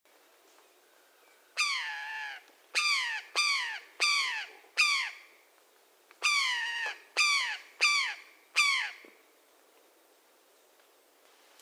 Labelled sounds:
Brown Jay (Psilorhinus morio)
- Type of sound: alarm call
- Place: Fellipe Puerta Carillo, QR, Mexico
- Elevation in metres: 100
- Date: 2005-12-23 08:30
- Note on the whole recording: AA flock of Brown Jays were feeding and one was keeping look out and this individual was screaming at me and keeping others alerted. Other jays were feeding some kiind of fruits which drooped from the tree as they fed. You can hear them when he is qiuet for short time